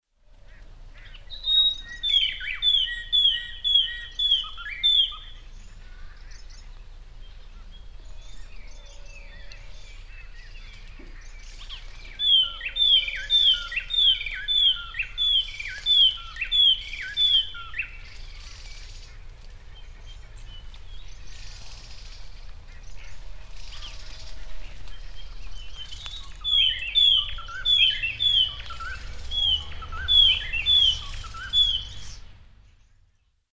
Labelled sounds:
White-browed Robin-Chat (Cossypha heuglini)
- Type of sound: song
- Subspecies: heuglini
- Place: Lower Sabie Restcamp, Kruger NP, Mpumalanga, South Africa
- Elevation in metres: 170
- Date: 2019-06-15 06:10
- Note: Recorded around sunrise in the camp. Recorded on iPhone 8. In the Roberts Bird Guide the authors propose that all birds in southern Africa must belong to the subspecies heuglini. Additionally, this cut sounds like recordings from Botswana that would be outside the supposed range of ssb intermedia. Therefore I'm labeling this recording as ssp heuglini